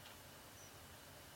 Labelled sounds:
European Pied Flycatcher (Ficedula hypoleuca)
- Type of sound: flight call, nocturnal flight call
- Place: Bidasoaldea (near Hondarribia), Gipuzkoa, Euskadi, Spain
- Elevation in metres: 10
- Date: 2021-04-29 23:30